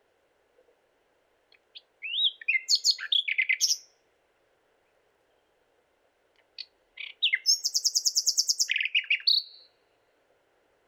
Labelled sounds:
Common Nightingale (Luscinia megarhynchos)
- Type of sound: song